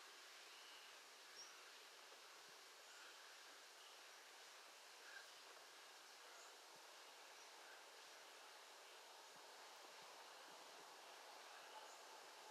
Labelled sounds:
Eared Quetzal (Euptilotis neoxenus)